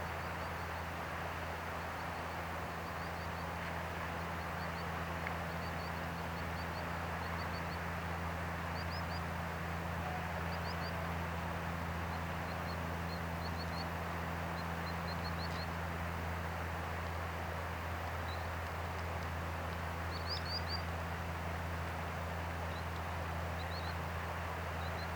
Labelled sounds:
Common Sandpiper (Actitis hypoleucos)
- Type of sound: flight call, nocturnal flight call
- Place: Ouessant, Finistère, Bretagne, France
- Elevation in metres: 30
- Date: 2020-08-16 01:00